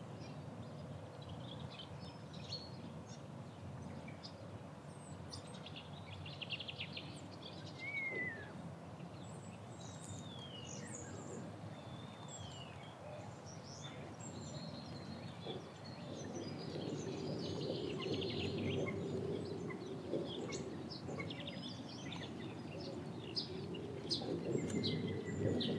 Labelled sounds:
Common Starling (Sturnus vulgaris)